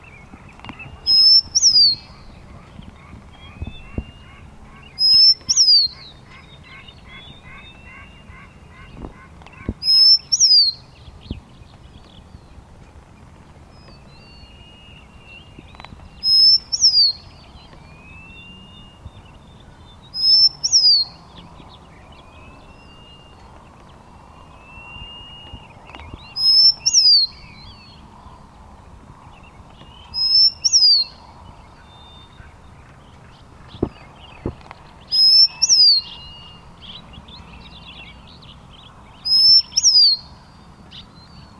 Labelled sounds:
Rufous-naped Lark (Mirafra africana)
- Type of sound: call
- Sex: male
- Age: adult
- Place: Waveren near Bultfontein rd, Bloemfontein, Free State, South Africa
- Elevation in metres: 1300
- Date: 2020-11-24 06:30